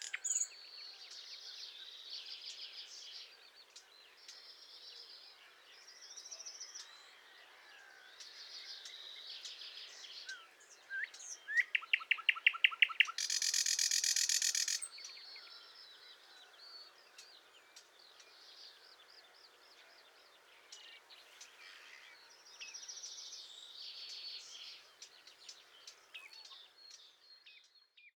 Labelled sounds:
Thrush Nightingale (Luscinia luscinia)